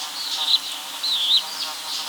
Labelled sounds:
Pallid Swift (Apus pallidus)
- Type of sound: flight call
- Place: Port-Vendres, Pyrénées-Orientales, Occitanie, France
- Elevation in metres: 50
- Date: 2018-05-20 06:30